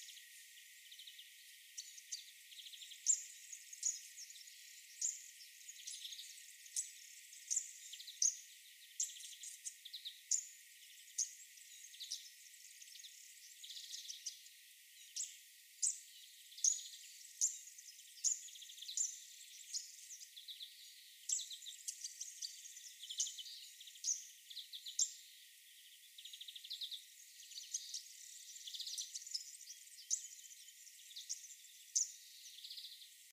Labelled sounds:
Zitting Cisticola (Cisticola juncidis)